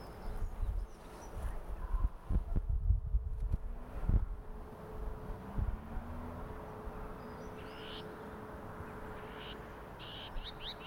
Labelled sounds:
Common Whitethroat (Curruca communis)
- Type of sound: song
- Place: Cork, Cork, County Cork, Ireland
- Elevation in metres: 120
- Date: 2017-05-09 16:30
- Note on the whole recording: Presumed male Common Whitethroat singing from cover, seemingly 'plastic song' containing mimicry